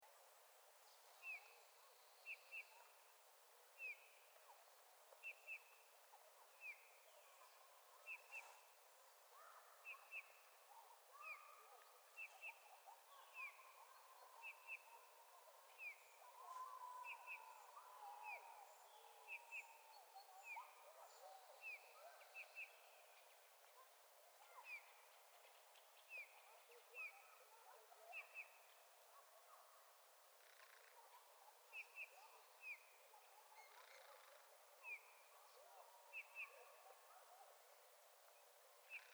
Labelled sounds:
Eurasian Bullfinch (Pyrrhula pyrrhula)
- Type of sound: call
- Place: Naturpark Stromberg-Heuchelberg, Baden-Württemberg, Germany
- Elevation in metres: 340
- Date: 2014-02-11